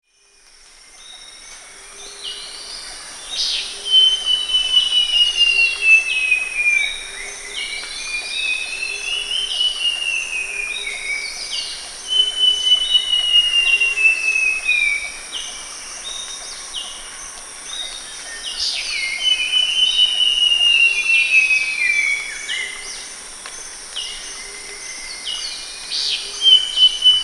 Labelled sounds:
Moustached Babbler (Malacopteron magnirostre)
- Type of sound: song
- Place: Danum Valley, Sabah, Borneo, Malaysia
- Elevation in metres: 300